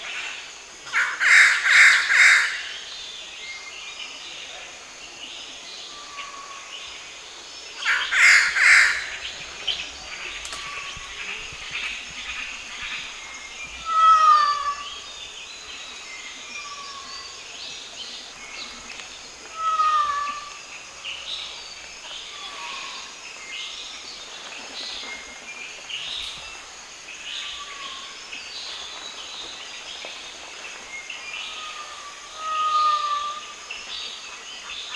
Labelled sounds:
Sickle-billed Vanga (Falculea palliata)